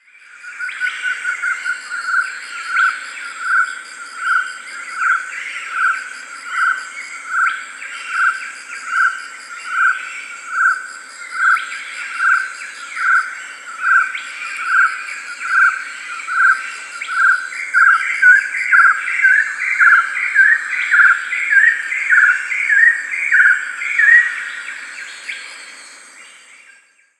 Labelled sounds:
Green-legged Partridge (Tropicoperdix chloropus)
- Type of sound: song
- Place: near Haew Suwat Waterfall, Khao Yai National Park, Thailand
- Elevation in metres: 650
- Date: 2016-04-26 06:30
- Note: Rolling-type song followed by typical crescendo